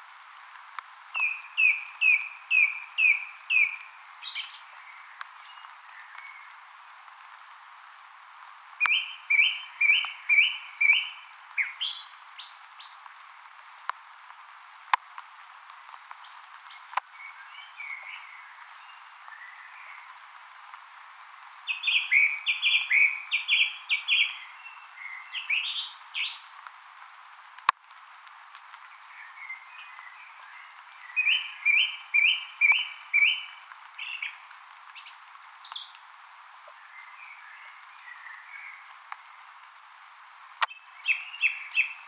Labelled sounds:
Song Thrush (Turdus philomelos)
- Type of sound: song